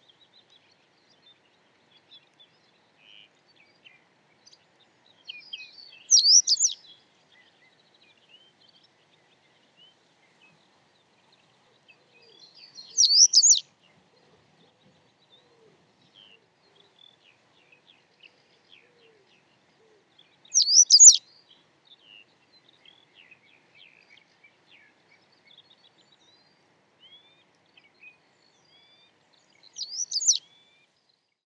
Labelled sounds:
Citrine Wagtail (Motacilla citreola)
- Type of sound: song